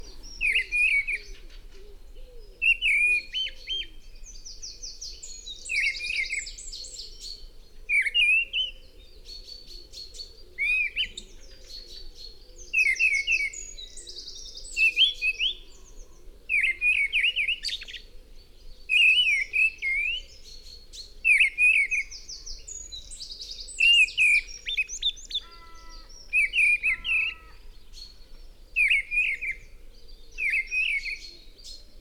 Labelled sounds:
Mistle Thrush (Turdus viscivorus)
- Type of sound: song
- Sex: male
- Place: Ryedale District (near West Lutton), North Yorkshire, England, United Kingdom
- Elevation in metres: 100
- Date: 2012-03-04 07:15
- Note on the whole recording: Mistle thrush soundscape ... not filtered ... parabolic